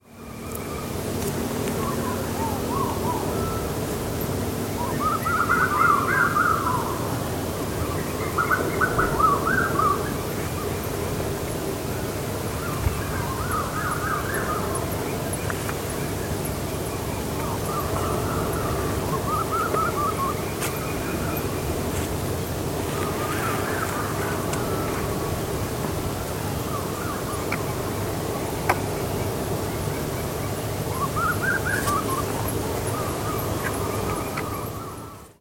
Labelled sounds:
Black-billed Koel (Eudynamys melanorhynchus)
- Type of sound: call
- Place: Cagar Alam Panua, Marisa, Kabupaten Pohuwato, Gorontalo, Indonesia
- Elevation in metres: 10
- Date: 2014-08-18 07:00